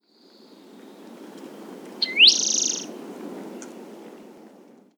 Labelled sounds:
Spotted Towhee (Pipilo maculatus)
- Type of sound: song
- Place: Coon Creek Trail, Montana de Oro State Park, California, United States
- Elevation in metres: 50
- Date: 2022-05-22 9:01